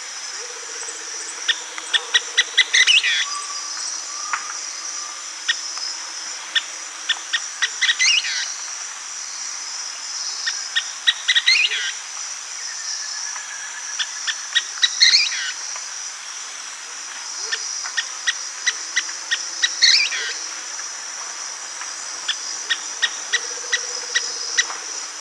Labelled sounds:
Grey-capped Flycatcher (Myiozetetes granadensis)